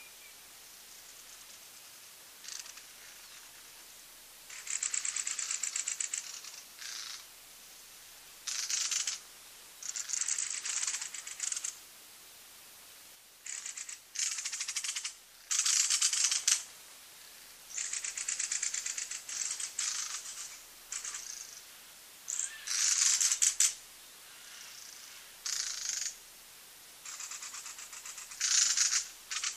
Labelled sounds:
Mistle Thrush (Turdus viscivorus)